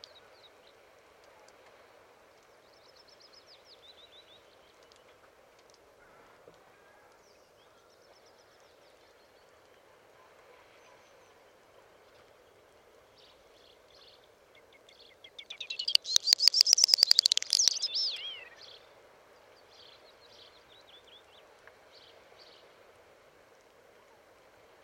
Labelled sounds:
Great Snipe (Gallinago media)